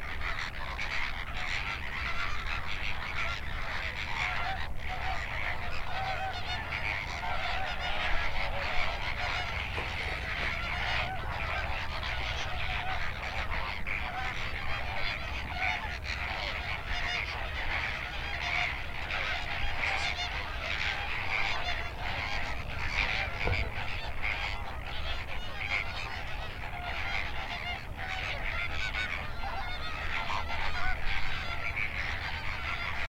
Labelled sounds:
Greater Flamingo (Phoenicopterus roseus)
- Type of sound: call